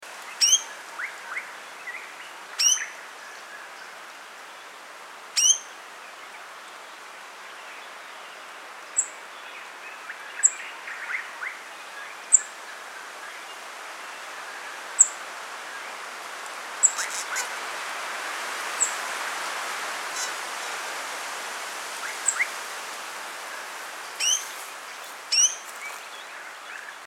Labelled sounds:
Dark-backed Weaver (Ploceus bicolor)
- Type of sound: song
- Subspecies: bicolor
- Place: Bonamanzi Game Park, KwaZulu-Natal, South Africa
- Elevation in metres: 70
- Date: 2019-11-07 17:35